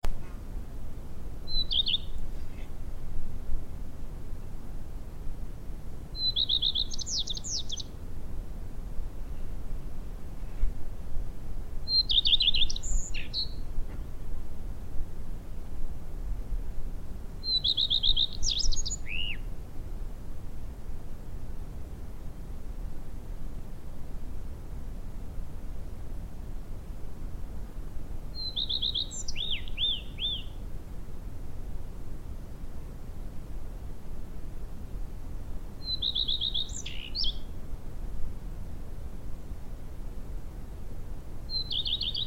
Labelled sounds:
Common Redstart (Phoenicurus phoenicurus)
- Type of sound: song
- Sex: male
- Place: Stolowe Mts. NP, Gmina Radków (near Kudowa-Zdrój), kłodzki, Województwo dolnośląskie, Poland
- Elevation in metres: 900
- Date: 2018-06-11 09:00